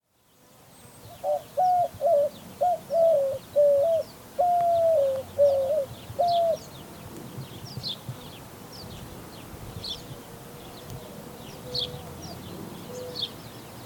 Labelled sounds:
White-winged Dove (Zenaida asiatica)
- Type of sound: song
- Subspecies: mearnsi
- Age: adult
- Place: Rio Vista Natural Resource Park, Pima County, Arizona, United States
- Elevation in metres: 700
- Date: 2022-04-24 10:15
- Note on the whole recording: Both song types are heard in this recording